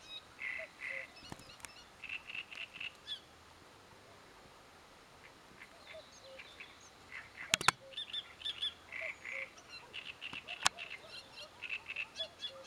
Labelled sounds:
Great Reed Warbler (Acrocephalus arundinaceus)
- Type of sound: song